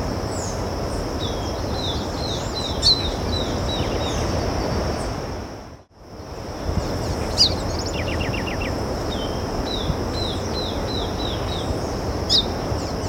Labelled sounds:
Variable Seedeater (Sporophila corvina)